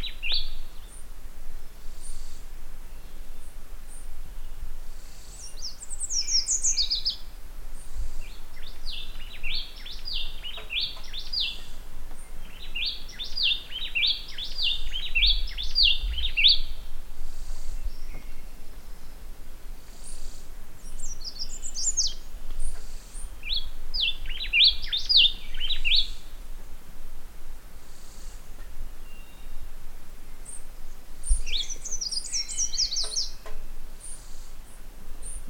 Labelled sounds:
Grey-breasted Wood Wren (Henicorhina leucophrys)
- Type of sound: song